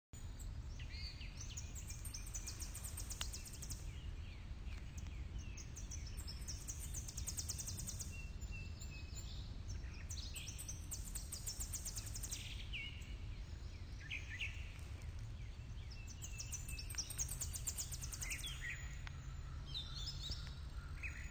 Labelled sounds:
Tennessee Warbler (Leiothlypis peregrina)
- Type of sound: song
- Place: Clemson, Pickens County, South Carolina, United States
- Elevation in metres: 220
- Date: 2018-05-05 09:00